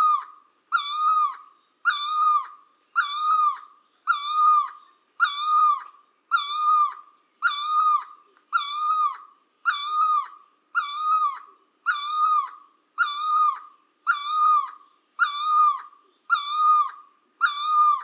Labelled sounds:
Great Barbet (Psilopogon virens)
- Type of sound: song